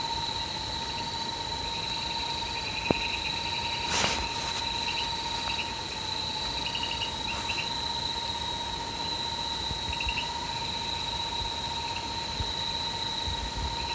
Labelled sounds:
Buff-fronted Owl (Aegolius harrisii)
- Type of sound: song